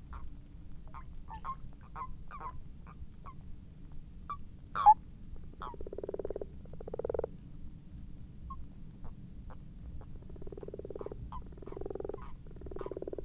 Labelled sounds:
Common Toad (Bufo bufo)
- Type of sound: advertisement call